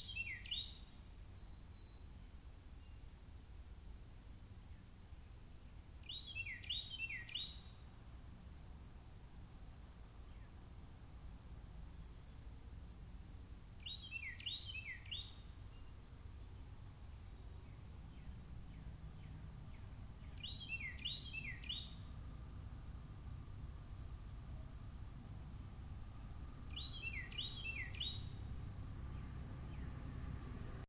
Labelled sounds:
Carolina Wren (Thryothorus ludovicianus)
- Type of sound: song